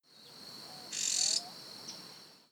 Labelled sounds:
Delicate Prinia (Prinia lepida)
- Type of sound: call
- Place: Yumurtalık Lagünleri Milli Parkı (Halep çamı ormanı), Adana, Turkey
- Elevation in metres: 0
- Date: 2020-12-13 16:25
- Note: High-pass filtered (500Hz, 6dB). d100 + clippy em272 stereo